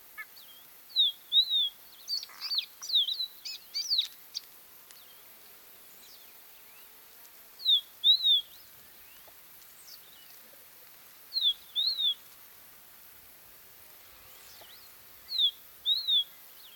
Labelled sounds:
Ibera Seedeater (Sporophila digiacomoi)
- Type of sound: song